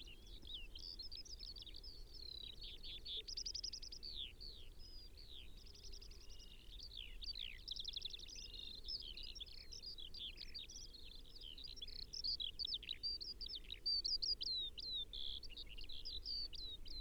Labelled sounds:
Eurasian Skylark (Alauda arvensis)
- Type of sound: song
- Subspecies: arvensis
- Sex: male
- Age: adult
- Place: Ryedale District (near West Lutton), North Yorkshire, England, United Kingdom
- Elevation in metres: 120
- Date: 2023-07-06 06:51